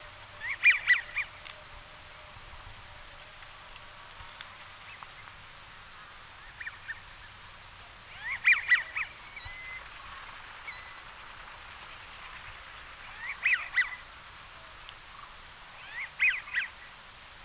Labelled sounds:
American Wigeon (Mareca americana)
- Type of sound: call
- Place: Wilcox lake area, AZ, United States
- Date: 2007-02-18 16:00
- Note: ID certainty 100%. (Archiv. tape 500 side A track 374 seq. A)